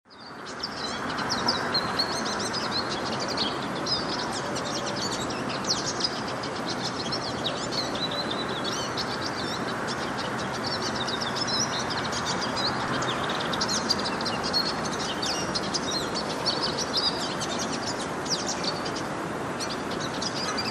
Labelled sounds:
Hooded Siskin (Spinus magellanicus)
- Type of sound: call
- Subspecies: paulus
- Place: Parque Universitario (PUEAR), Universidad Nacional de Loja, Loja, Ecuador
- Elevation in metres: 2300
- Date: 2014-10-23 08:30